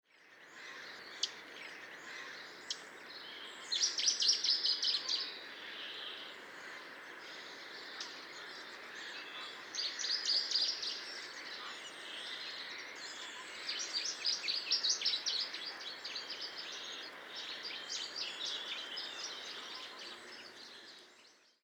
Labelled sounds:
Dusky Warbler (Phylloscopus fuscatus)
- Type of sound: call, song
- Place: Hornborgasjön, Västra Götaland, Sweden
- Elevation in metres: 120
- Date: 2020-04-07 06:37